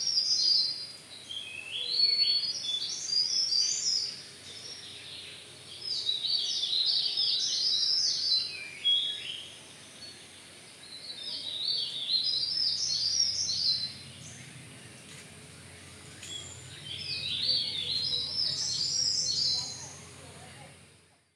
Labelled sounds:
Mountain Leaf Warbler (Phylloscopus trivirgatus)
- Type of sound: song